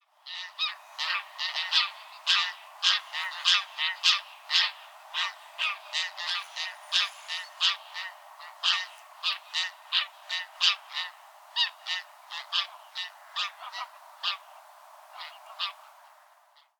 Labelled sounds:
Greylag Goose (Anser anser)
- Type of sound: alarm call
- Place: Angelteich Ruesdorfer Moor, Heide, Schleswig-Holstein, Germany
- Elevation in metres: 0
- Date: 2013-03-31 10:19
- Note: Near a big bog pond surrounded by shrubs and some trees, all around meadows. Birds giving alarm before coming up